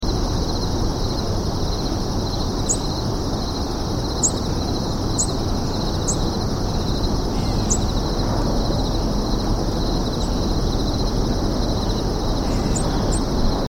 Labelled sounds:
American Redstart (Setophaga ruticilla)
- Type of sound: flight call
- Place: Palmyra, NJ, United States
- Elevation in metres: 10
- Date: 2007-08-31
- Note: adult male